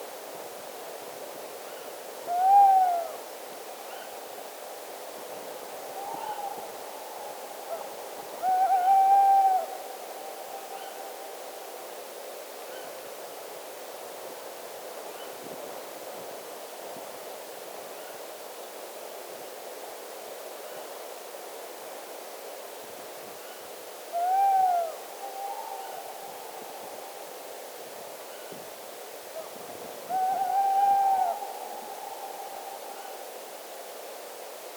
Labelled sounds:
Tawny Owl (Strix aluco)
- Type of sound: call, song
- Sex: female, male
- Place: Gemeinde Schnifis (near Thüringerberg), Bludenz, Vorarlberg, Austria
- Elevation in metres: 1400
- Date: 2021-03-02 18:45
- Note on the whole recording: song of two males and call of one female, heard just for a few minutes right after dusk, a bit windy, otherwise good weather conditions, moderate temperature (mild)